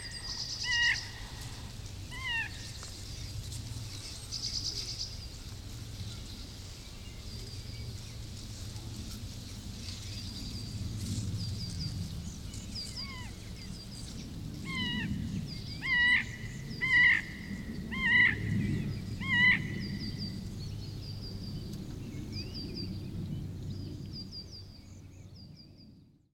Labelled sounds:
Horned Grebe (Podiceps auritus)
- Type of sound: call